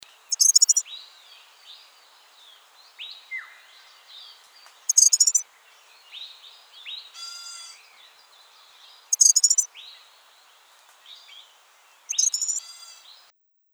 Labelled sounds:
African Dusky Flycatcher (Muscicapa adusta)
- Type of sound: song
- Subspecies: adusta
- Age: adult
- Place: Wilderness National Park, South Africa
- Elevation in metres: 0
- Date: 2007-03-17 10:30